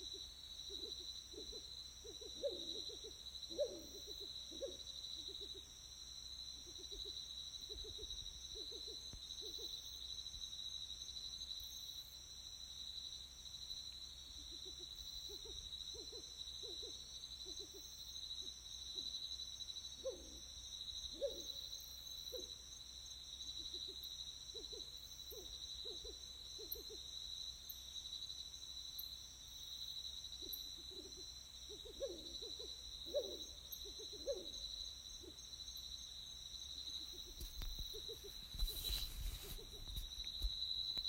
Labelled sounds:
Mottled Owl (Strix virgata)